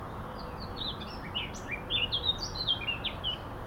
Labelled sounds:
Eurasian Blackcap (Sylvia atricapilla)
- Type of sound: song
- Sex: male
- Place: Sainte-Foy-d'Aigrefeuille, Haute-Garonne, Occitanie, France
- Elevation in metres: 170
- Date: 2019-05-14 07:30